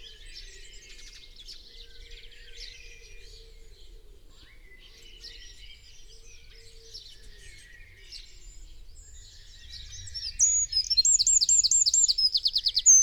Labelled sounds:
Eurasian Wren (Troglodytes troglodytes)
- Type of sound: song